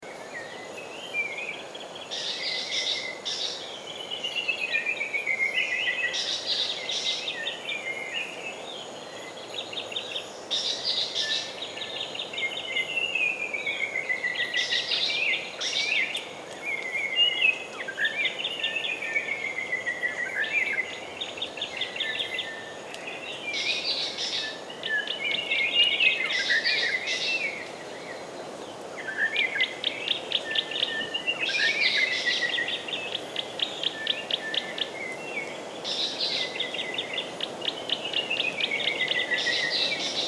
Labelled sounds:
Chorister Robin-Chat (Cossypha dichroa)
- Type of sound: song
- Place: Kurisa Moya, Tzaneen, Limpopo, South Africa
- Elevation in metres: 1500
- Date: 2019-01-14 18:00